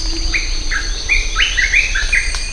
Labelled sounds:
Olive-winged Bulbul (Pycnonotus plumosus)
- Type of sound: song
- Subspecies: porphyreus
- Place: Bawolato, Nias, Indonesia
- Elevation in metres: 15
- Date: 2019-03-15